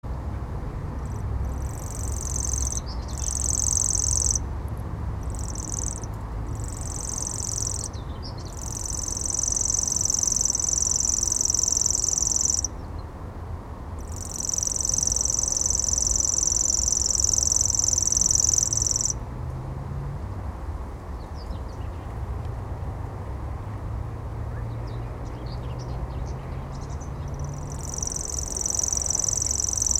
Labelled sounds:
Common Grasshopper Warbler (Locustella naevia)
- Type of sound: song
- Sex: male
- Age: adult
- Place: Cheboksary, Gorod Cheboksary, Chuvashia, Russian Federation
- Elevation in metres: 150
- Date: 2021-05-18 15:30